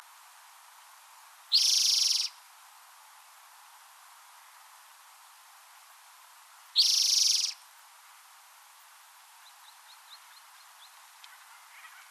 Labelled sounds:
Spotted Towhee (Pipilo maculatus)
- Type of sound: call
- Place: Meadow Information Center, Laguna Mountains, California, United States
- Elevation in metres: 1700
- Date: 2014-01-28 12:30